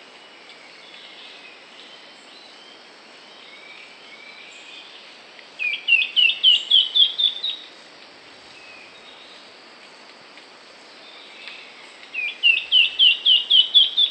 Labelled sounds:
Long-winged Antwren (Myrmotherula longipennis)
- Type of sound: song